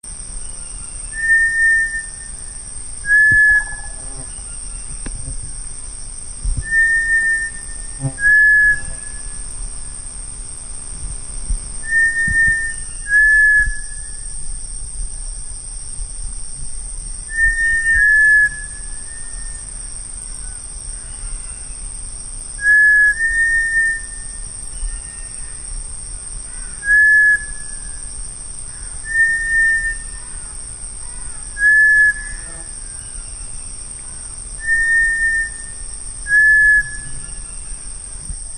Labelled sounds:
Cinereous Tinamou (Crypturellus cinereus)
- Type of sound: song
- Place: Puerto Lopez, Rio Humea (meta), Colombia
- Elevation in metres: 102
- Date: 2010-10-07 6:07